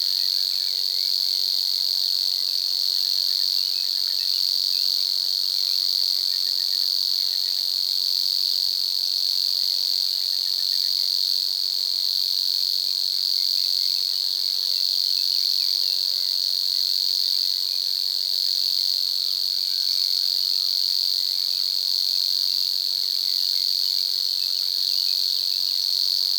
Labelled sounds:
Savi's Warbler (Locustella luscinioides)